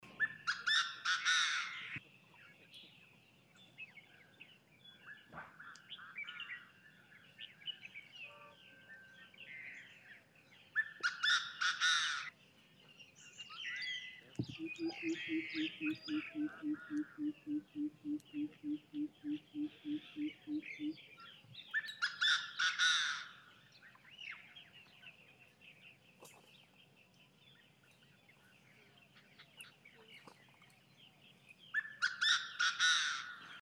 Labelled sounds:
Chinese Francolin (Francolinus pintadeanus)
- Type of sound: song
- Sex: male
- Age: adult
- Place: Hemen, Huangqiang, Haifeng, Shan Wei Shi, Guangdong Province, China
- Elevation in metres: 20
- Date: 2010-03-30 07:38